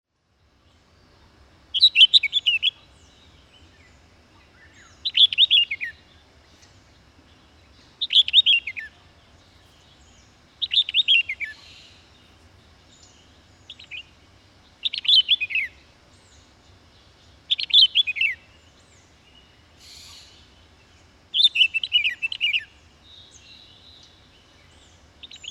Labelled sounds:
Red-whiskered Bulbul (Pycnonotus jocosus)
- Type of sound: song
- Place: National Centre for Biological Sciences (NCBS), GKVK Campus, Karnataka, India
- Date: 2019-04-01 6:12